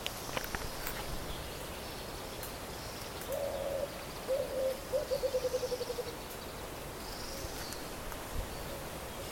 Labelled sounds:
Island Bronze-naped Pigeon (Columba malherbii)
- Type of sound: song
- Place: Coastal Path south from Hotel Annobon, Equatorial Guinea
- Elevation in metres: 40
- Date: 2016-10-24 06:30